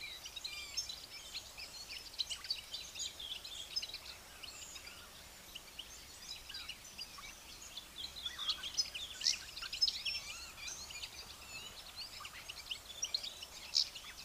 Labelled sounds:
Redwing (Turdus iliacus)